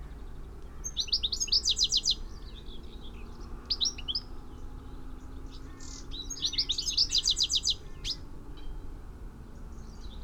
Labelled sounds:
European Goldfinch (Carduelis carduelis)